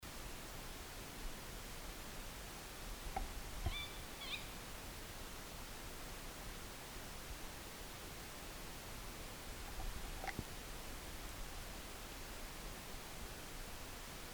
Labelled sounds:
Tawny Owl (Strix aluco)
- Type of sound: call
- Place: Haunstetter Wald, Schwaben, Bayern, Germany
- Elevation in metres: 500
- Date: 2017-06-17 23:00
- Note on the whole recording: Point 156, maybe same as XC375937. Editing: None. Equipment: Olympus WS-822 digital recorder with Audio-technica ATR 6550 shotgun